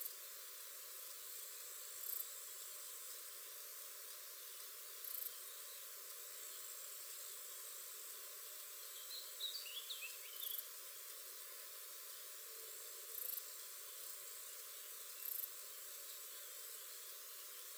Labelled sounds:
Eurasian Blackcap (Sylvia atricapilla)
- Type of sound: song